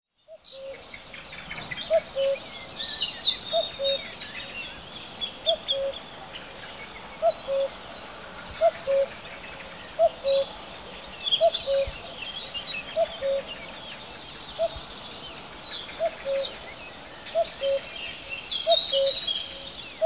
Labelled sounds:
Common Cuckoo (Cuculus canorus)
- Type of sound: song
- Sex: male
- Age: adult
- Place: San Marco dei Cavoti, Province of Benevento, Campania, Italy
- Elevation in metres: 700
- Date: 2022-06-08 09:00